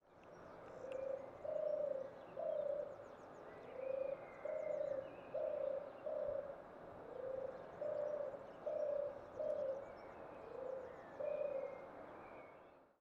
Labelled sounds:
European Turtle Dove (Streptopelia turtur)
- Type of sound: song
- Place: Panazol, Haute-Vienne, Nouvelle-Aquitaine, France
- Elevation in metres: 300
- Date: 2020-04-04 15:33